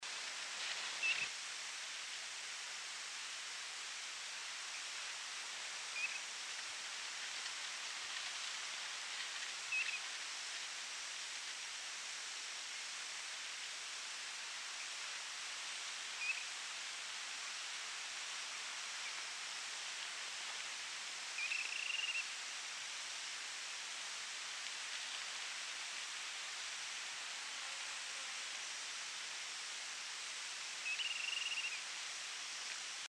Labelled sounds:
Grey-backed Tachuri (Polystictus superciliaris)
- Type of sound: call, song
- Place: Diamantina, Minas Gerais, Brazil
- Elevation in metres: 1120
- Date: 2012-07-02 16:00